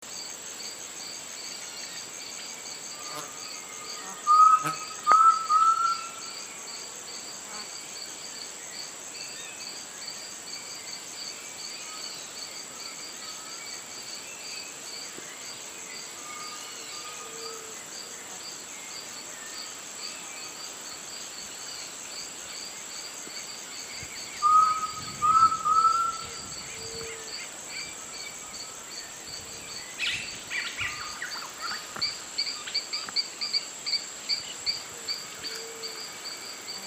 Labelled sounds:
Undulated Tinamou (Crypturellus undulatus)
- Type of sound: song
- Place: Brazil Poconé, Mato Grosso, Brazil
- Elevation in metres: 120
- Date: 2012-10-31 17:30